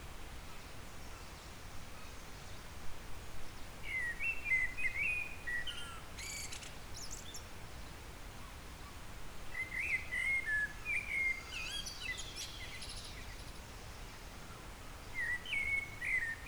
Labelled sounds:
Common Blackbird (Turdus merula)
- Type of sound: song